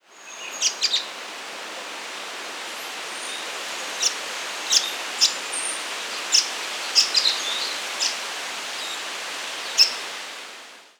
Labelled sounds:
Mascarene Paradise Flycatcher (Terpsiphone bourbonnensis)
- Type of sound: call
- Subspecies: bourbonnensis
- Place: Forêt de Mare Longue, Saint-Philippe, Reunion Island, France
- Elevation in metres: 70
- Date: 2017-09-27 08:45